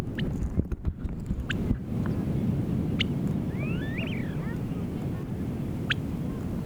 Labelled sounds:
Red-gartered Coot (Fulica armillata)
- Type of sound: call
- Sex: female, male
- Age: adult
- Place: Casablanca, Valparaiso, Valparaíso, Chile
- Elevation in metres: 10
- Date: 2023-01-08 09:00